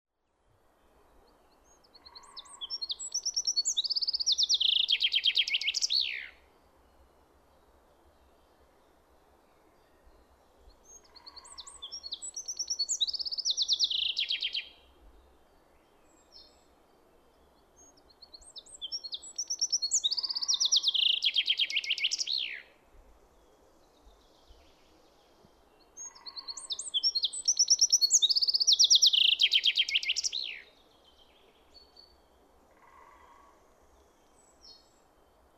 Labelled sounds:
Common Chaffinch (Fringilla coelebs)
- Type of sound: imitation, song
- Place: Białystok, Podlaskie Voivodeship, Poland
- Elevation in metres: 130
- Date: 2016-05-07 08:30
- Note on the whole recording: habitat: temperate coniferous forest Chaffinch singing eurasian wren ( Troglodytes troglodytes) song in the first part of the song phrase. Ive recorded many chaffinch songs (I work with this species) and to this day only heard part of wood warbler (Phylloscopus sibilatrix) song used in the chaffinch repertoire. However wood warblers song is more similar to some trill phrases that are heard in chaffinch song. Eurasian wren is much more complex and nothing like usual chaffinch song